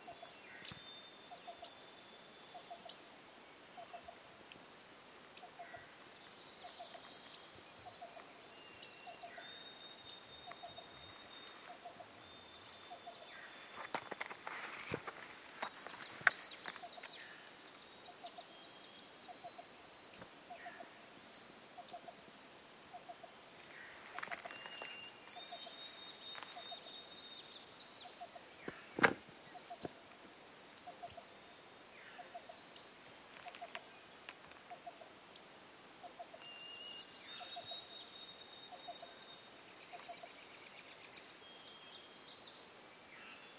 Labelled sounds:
Black-billed Cuckoo (Coccyzus erythropthalmus)
- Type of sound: song